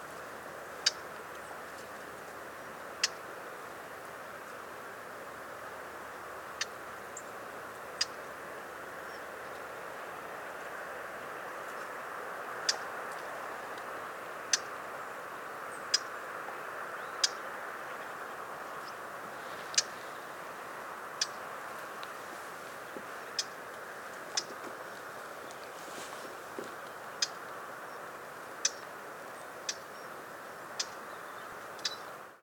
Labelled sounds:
Lesser Whitethroat (Curruca curruca)
- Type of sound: call